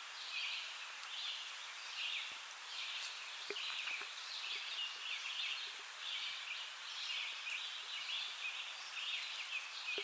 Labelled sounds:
Ovenbird (Seiurus aurocapilla)
- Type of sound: song